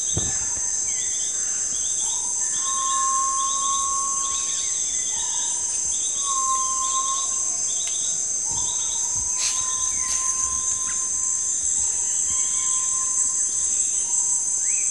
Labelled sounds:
White-throated Tinamou (Tinamus guttatus)
- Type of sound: song
- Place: Pantiacolla Lodge, Manu, Madre de Dios, Peru
- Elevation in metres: 450
- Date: 2005-08-28 17:00